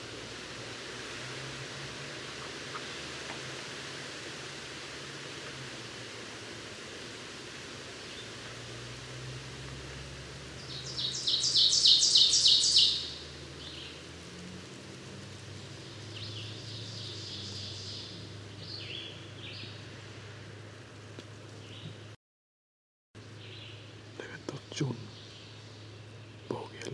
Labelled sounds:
Ovenbird (Seiurus aurocapilla)